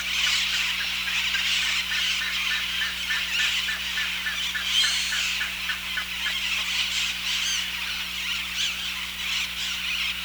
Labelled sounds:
Blue-crowned Parakeet (Thectocercus acuticaudatus)
- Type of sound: flight call